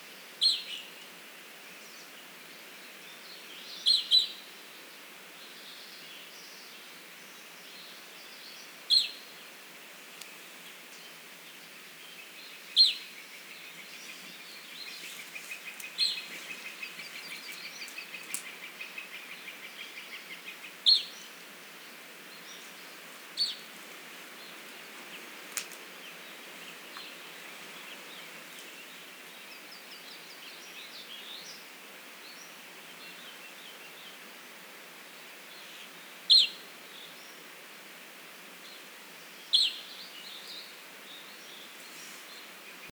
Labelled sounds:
Evening Grosbeak (Hesperiphona vespertina)
- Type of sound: call